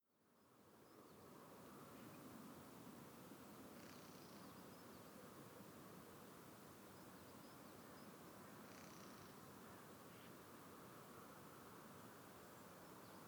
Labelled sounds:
Mistle Thrush (Turdus viscivorus)
- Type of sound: alarm call
- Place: Naturpark Stromberg-Heuchelberg, Baden-Württemberg, Germany
- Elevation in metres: 280
- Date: 2016-12-10